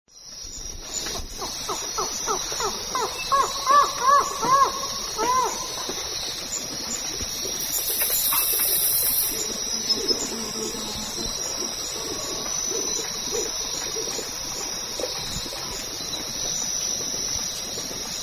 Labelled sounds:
Collared Forest Falcon (Micrastur semitorquatus)
- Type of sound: call, dawn song
- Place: Maturin-La Pica, Venezuela
- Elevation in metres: 50
- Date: 2007-03-25 05:30
- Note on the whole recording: Note strange, low, rythmic musical notes bewtween 1 min. 1 sec & 1 min 6 sec